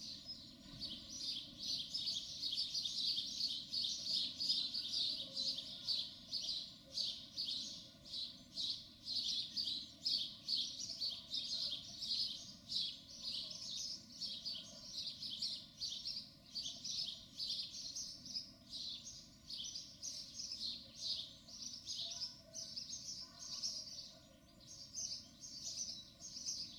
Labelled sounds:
House Sparrow (Passer domesticus)